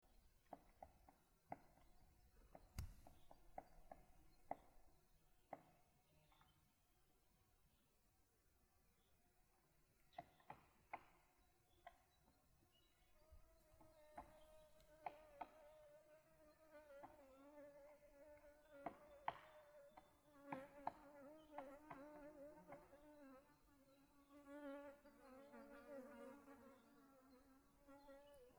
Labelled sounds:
Black Woodpecker (Dryocopus martius)
- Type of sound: flight call
- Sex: female
- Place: Gmina Wola Uhruska, Włodawa County, Lublin Voivodeship, Poland
- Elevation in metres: 160
- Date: 2018-05-27 18:00
- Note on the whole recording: Inundated forest with hundreds dead trees